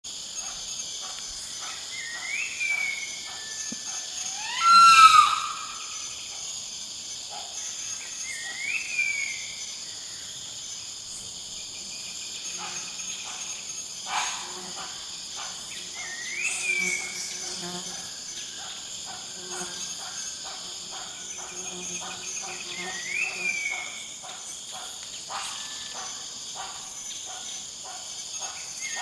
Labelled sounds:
Marail Guan (Penelope marail)
- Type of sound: call
- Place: Reserve Naturelle Regionale Tresor, Roura, French Guiana
- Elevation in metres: 240
- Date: 2022-11-27
- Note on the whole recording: two types of calls (trumpeting calls and harsh barking calls), most likely by two birds. Around 06:00-07:00